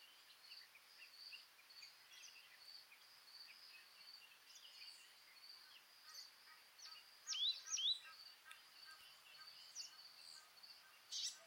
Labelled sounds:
Golden-breasted Bunting (Emberiza flaviventris)
- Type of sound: song